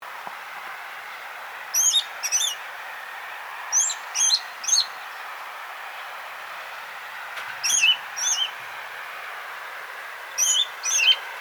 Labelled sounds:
Chiguanco Thrush (Turdus chiguanco)
- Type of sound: call
- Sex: female
- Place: Camarones, Florentino Ameghino, Chubut, Argentina
- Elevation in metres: 10
- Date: 2018-02-06 08:00
- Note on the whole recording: From some large conifers about 30ft away